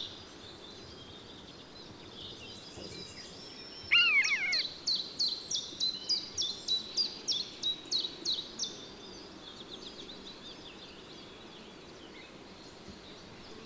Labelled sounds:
Common Buzzard (Buteo buteo)